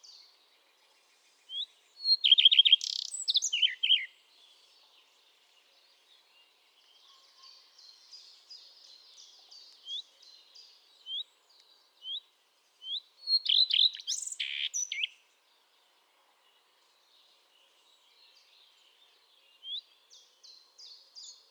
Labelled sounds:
Common Redstart (Phoenicurus phoenicurus)
- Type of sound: song